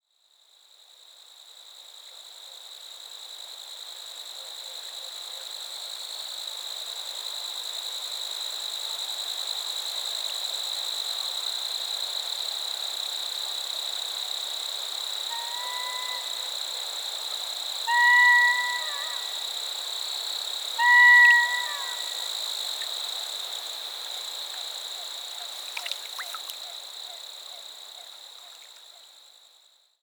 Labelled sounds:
Great Grebe (Podiceps major)
- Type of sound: call, duet
- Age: adult
- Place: Laguna Batuco, Región Metropolitana, Chile
- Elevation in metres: 480
- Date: 2022-04-02 06:30